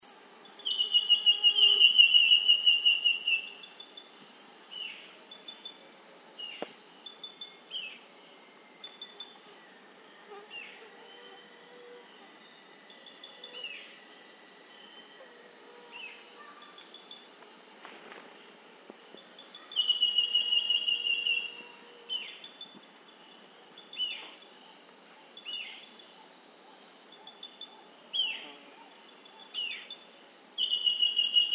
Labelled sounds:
Allpahuayo Antbird (Percnostola arenarum)
- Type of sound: song
- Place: Tierra Blanca, Loreto, Peru
- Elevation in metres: 150
- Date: 2008-05-12 06:47
- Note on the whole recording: Pair, responding to playback